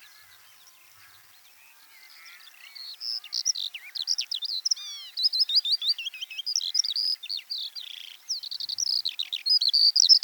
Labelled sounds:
Eurasian Skylark (Alauda arvensis)
- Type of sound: song
- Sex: male
- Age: adult
- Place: Tacumshin Lake (East End), County Wexford, Ireland
- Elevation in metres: 0
- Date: 2024-04-21 20:00